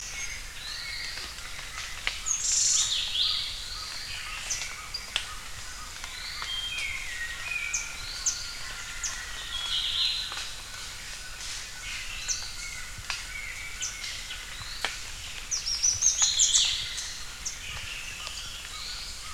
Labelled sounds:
White-eyed Stipplethroat (Epinecrophylla leucophthalma)
- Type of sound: call
- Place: Rio Cristalino Jungle Lodge, Mato Grosso, Brazil
- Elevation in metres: 200
- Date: 2005-07-26 09:00
- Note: ID certainty 80%. (Archiv. tape 375 side B track 31 seq. B)